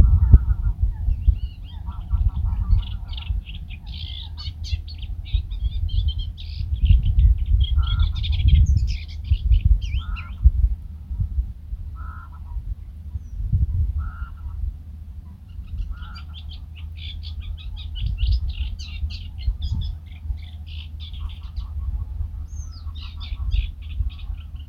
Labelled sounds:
Moustached Warbler (Acrocephalus melanopogon)
- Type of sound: song